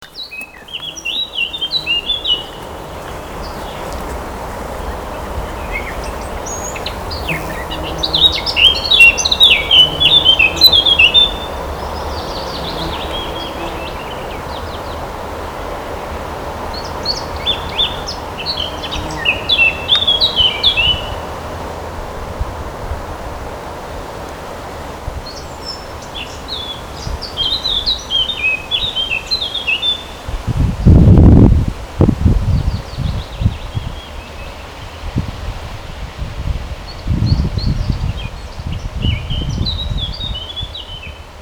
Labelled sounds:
Eurasian Blackcap (Sylvia atricapilla)
- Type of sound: song
- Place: Cheboksary, Cheboksarskiy rayon, Chuvashia, Russian Federation
- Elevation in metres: 60
- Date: 2018-06-17 13:30